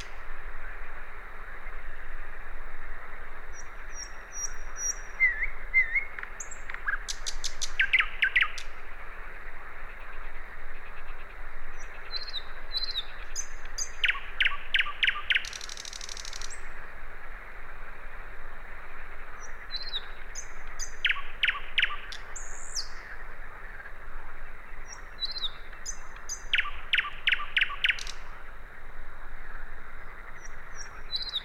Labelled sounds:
Thrush Nightingale (Luscinia luscinia)
- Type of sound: song